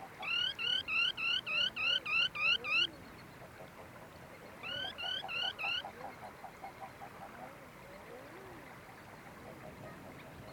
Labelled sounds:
Spoon-billed Sandpiper (Calidris pygmaea)